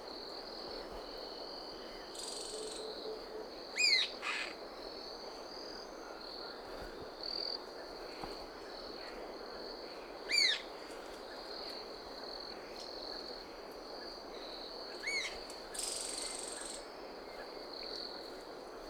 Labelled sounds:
East Amazonian Fire-eye (Pyriglena leuconota)
- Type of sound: call